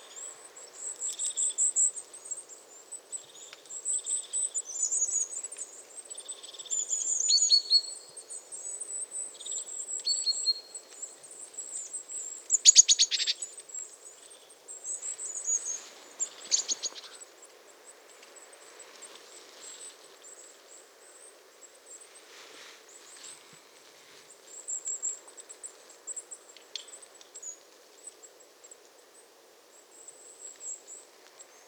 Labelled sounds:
Goldcrest (Regulus regulus)